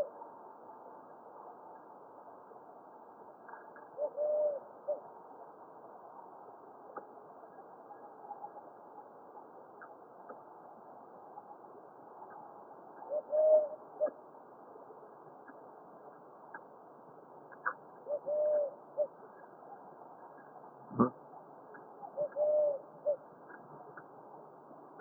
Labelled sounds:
Eurasian Collared Dove (Streptopelia decaocto)
- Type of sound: song